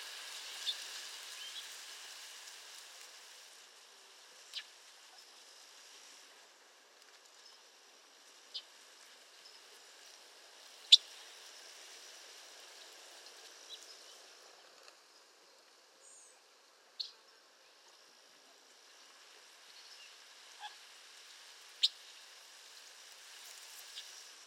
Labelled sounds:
Dickcissel (Spiza americana)
- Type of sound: call